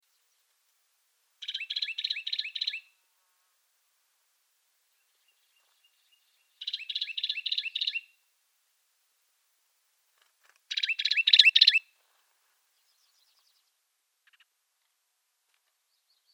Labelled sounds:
Juniper Titmouse (Baeolophus ridgwayi)
- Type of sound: call, song
- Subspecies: ridgwayi
- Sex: female, male
- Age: adult
- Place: Paradise Cemetery, Chiricahua Mountains, Cochise County, Arizona, United States
- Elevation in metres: 1600
- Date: 2020-04-07 07:58
- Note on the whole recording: 2nd of 2 recordings of individual no 1 (the first is XC613807) of two recorded today; same pair as prior recording; a little bit of song at start, then a long, quiet period (0:15 to 5:07) with the pair at very close range foraging in a juniper tree, with only a few short periods of quiet, raspy contact calls (e.g. after 2:22 and 2:47) and wingbeats; the presumed male then went off and sang from 5 m up in a juniper down to 1 m in a shrub, then it flew back and joined its mate and there were some quiet interaction calls, both birds vocalizing (after 9:33); quiet calls selectively amplified